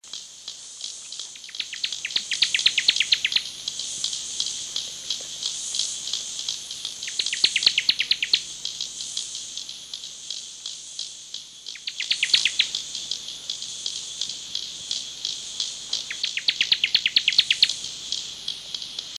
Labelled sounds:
Common Newtonia (Newtonia brunneicauda)
- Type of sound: song
- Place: Ampijoroa Station, Ankarafonsika NP, Mahajanga Prov., Madagascar
- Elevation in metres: 320
- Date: 2001-11-12